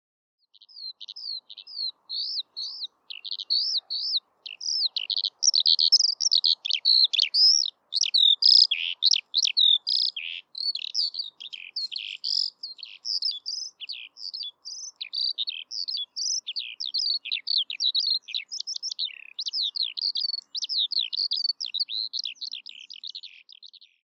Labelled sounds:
Eurasian Skylark (Alauda arvensis)
- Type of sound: song
- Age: adult
- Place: Daviaud lim21-23, France
- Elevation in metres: 0
- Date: 2023-04-21 11:27